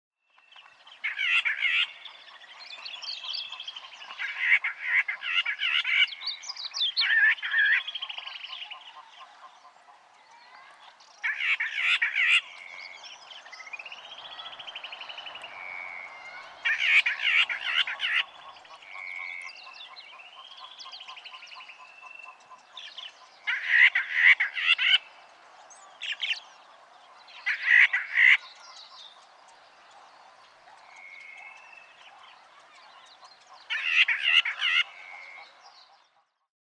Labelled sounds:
Hildebrandt's Starling (Lamprotornis hildebrandti)
- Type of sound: call
- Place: Engikaret Lark plains woodland edge, Arusha, Tanzania
- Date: 2019-10-30 11:00